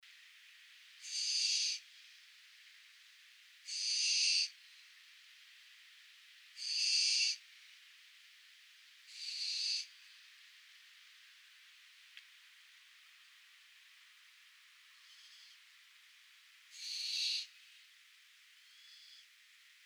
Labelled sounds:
Western Barn Owl (Tyto alba)
- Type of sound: begging call, call
- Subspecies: guttata
- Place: Beek-Ubbergen, Ubbergen, Gelderland, Netherlands
- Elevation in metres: 20
- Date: 2019-06-10 00:30
- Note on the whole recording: Begging juveniles